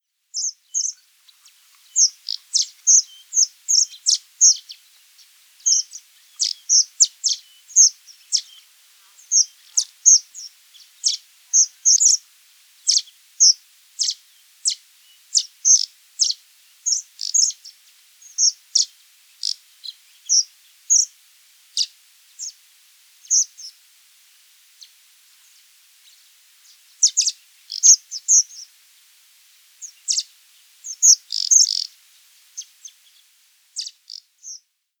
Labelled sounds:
Scaly-feathered Weaver (Sporopipes squamifrons)
- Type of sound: call
- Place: Klerksdorp, Southern DC, North West, South Africa
- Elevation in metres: 1300
- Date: 2019-05-10 11:30
- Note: Birds calling near their nest